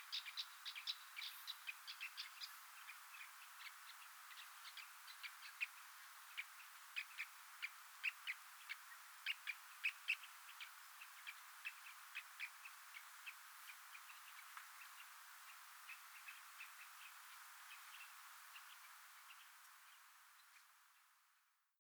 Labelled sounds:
Crag Chilia (Ochetorhynchus melanurus)
- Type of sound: call